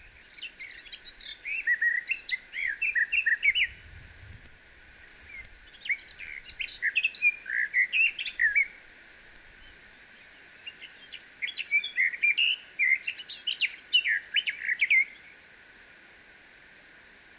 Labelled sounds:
Garden Warbler (Sylvia borin)
- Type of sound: song